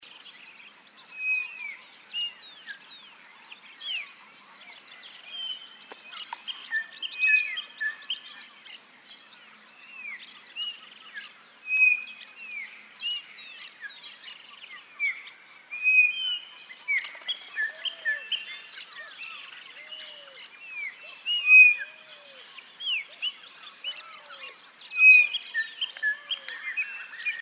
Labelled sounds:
White-bellied Nothura (Nothura boraquira)
- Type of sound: song
- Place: Lomas de Arena, Santa Cruz, Bolivia
- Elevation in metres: 420
- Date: 2014-09-08 08:00